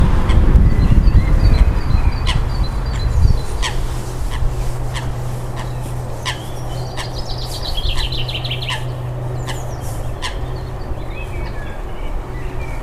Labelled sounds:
Eurasian Coot (Fulica atra)
- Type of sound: call
- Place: Roosendaal, Roosendaal, Noord-Brabant, Netherlands
- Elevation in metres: 0
- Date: 2021-04-03 19:45